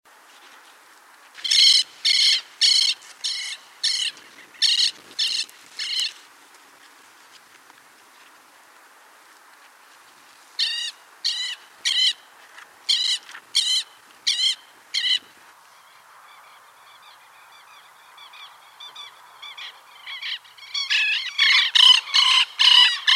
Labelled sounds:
Southern Lapwing (Vanellus chilensis)
- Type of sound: call
- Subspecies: fretensis
- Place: Reserva Natural Urbana Cotesma, San Martín de Los Andes, Neuquén, Argentina
- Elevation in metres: 710
- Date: 2018-07-19 16:00
- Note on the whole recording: DCB 749-3